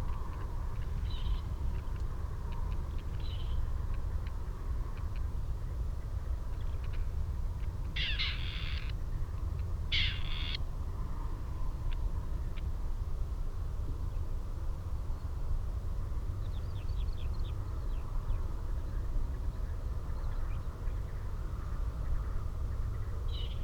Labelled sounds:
Grey Partridge (Perdix perdix)
- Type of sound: call